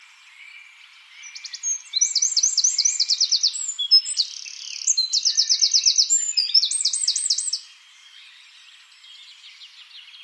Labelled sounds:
Eurasian Wren (Troglodytes troglodytes)
- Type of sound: song
- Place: Chevroux, Broye-Vully, Vaud, Switzerland
- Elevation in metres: 440
- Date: 2016-03-19 07:30